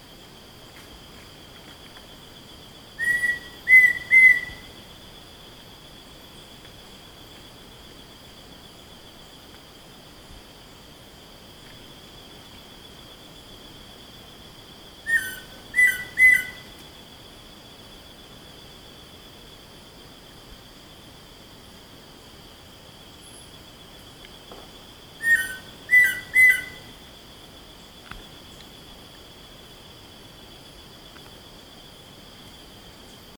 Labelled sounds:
White-bellied Antpitta (Grallaria hypoleuca)
- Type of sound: song